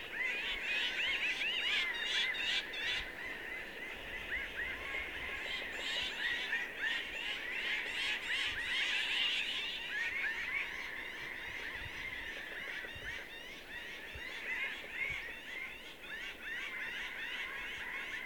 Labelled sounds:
Pinyon Jay (Gymnorhinus cyanocephalus)
- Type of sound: call